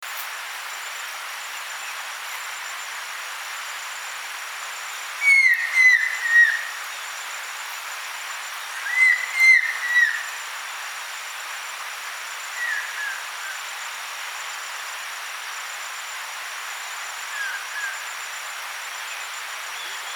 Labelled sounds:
Stork-billed Kingfisher (Pelargopsis capensis)
- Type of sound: call
- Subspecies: capensis
- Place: Keezhanthoor, Idukki, Kerala, India
- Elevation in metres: 600
- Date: 2018-02-07 09:30